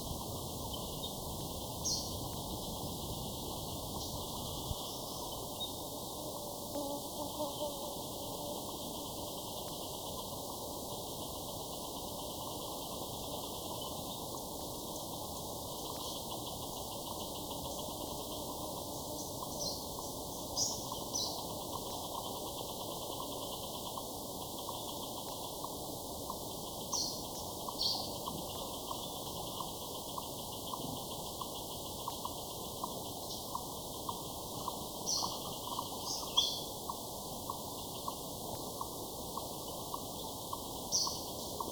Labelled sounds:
White-tailed Crested Flycatcher (Elminia albonotata)
- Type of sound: call